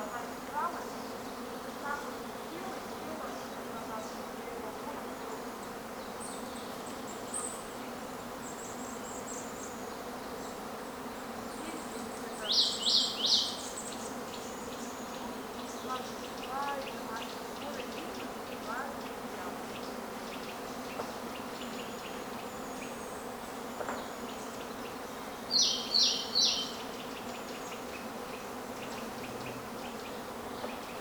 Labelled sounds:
Eastern Crowned Warbler (Phylloscopus coronatus)
- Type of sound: song